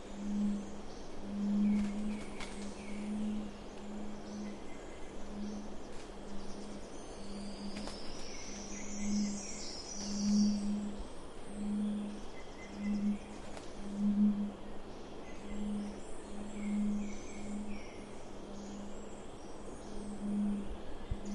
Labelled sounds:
Red-ruffed Fruitcrow (Pyroderus scutatus)
- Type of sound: song